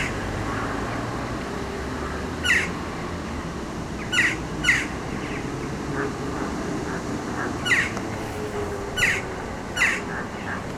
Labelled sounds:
Western Jackdaw (Coloeus monedula)
- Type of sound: begging call